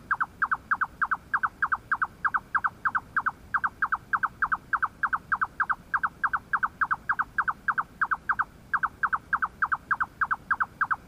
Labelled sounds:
Red-necked Nightjar (Caprimulgus ruficollis)